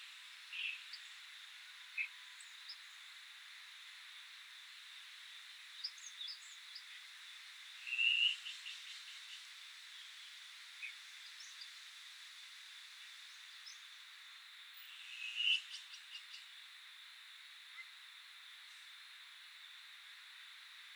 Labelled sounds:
Azure-winged Magpie (Cyanopica cyanus)
- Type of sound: call